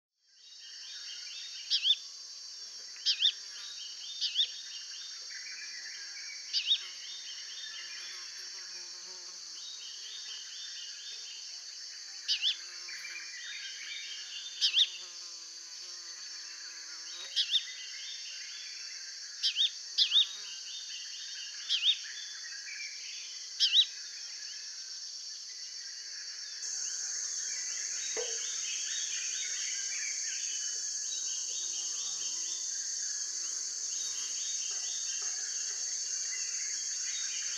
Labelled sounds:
Green-throated Sunbird (Chalcomitra rubescens)
- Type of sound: call
- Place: Mad Man's crossing, Jimbe drainage, North-western province, Zambia
- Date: 2019-09-23 07:00